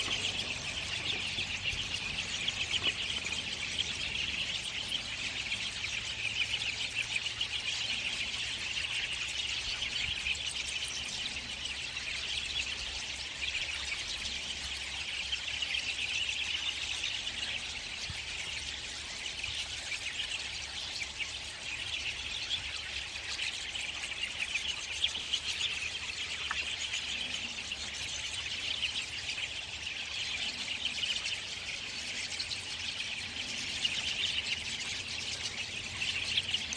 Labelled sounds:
Rosy Starling (Pastor roseus)
- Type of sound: sound of a colony
- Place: Aragatsotn, Armenia
- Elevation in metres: 1724
- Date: 2019-06-22 08:30